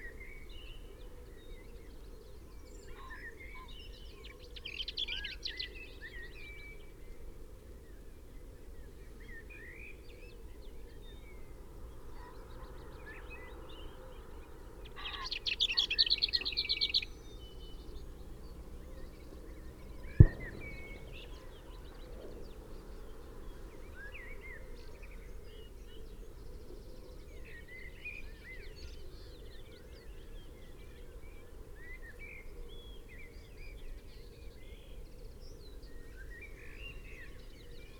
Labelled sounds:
Lesser Whitethroat (Curruca curruca)
- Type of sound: song